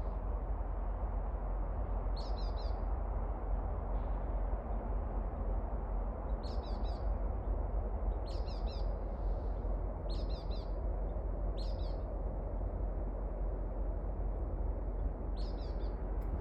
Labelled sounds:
Brown-headed Nuthatch (Sitta pusilla)
- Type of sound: call
- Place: Santee Coastal Reserve, Charleston County, South Carolina, United States
- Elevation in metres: 0